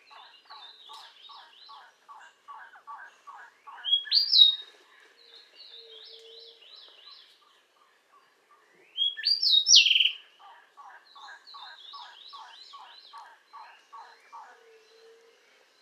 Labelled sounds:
Happy Wren (Pheugopedius felix)
- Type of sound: song